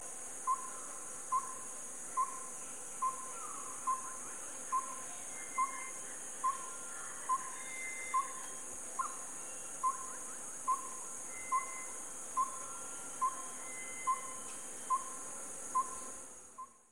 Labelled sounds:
Red-rumped Tinkerbird (Pogoniulus atroflavus)
- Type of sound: song
- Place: Mont Tonkoui (lower area), Man, Montagnes District, Ivory Coast
- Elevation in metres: 800
- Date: 2020-01-11 10:30